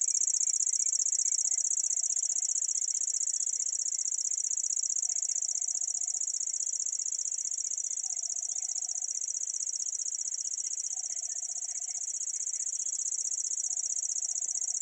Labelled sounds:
Lanceolated Warbler (Locustella lanceolata)
- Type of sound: song